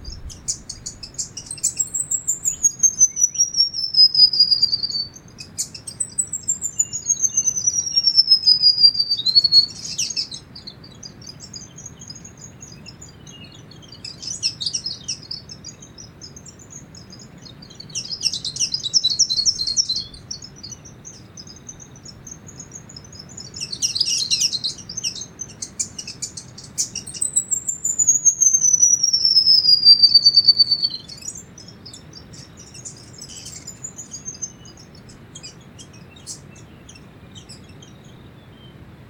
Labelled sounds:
Grey Fantail (Rhipidura albiscapa)
- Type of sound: song